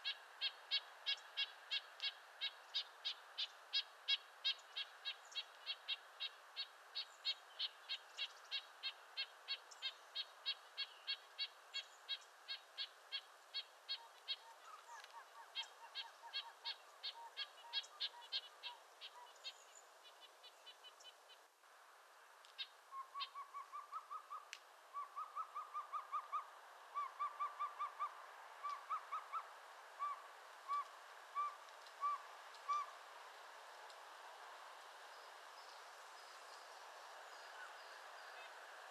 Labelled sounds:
Mountain Pygmy Owl (Glaucidium gnoma)
- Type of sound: call